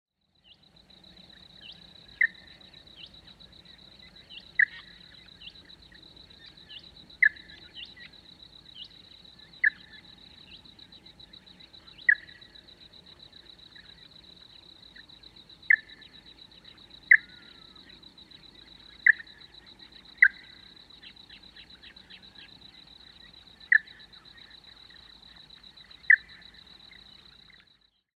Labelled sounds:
Singing Honeyeater (Gavicalis virescens)
- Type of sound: call
- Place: White Cliffs, Central Darling Shire Council, New South Wales, Australia
- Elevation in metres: 160
- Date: 2020-08-24 17:30